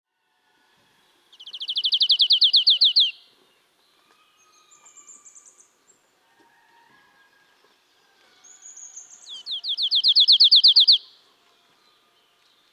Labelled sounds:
Rand's Warbler (Randia pseudozosterops)
- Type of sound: song
- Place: Toamasina Province; Andasibe-Mantadia National Park, Mantadia, Madagascar
- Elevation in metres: 950
- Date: 2015-10-26 06:34
- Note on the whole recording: Indri call in background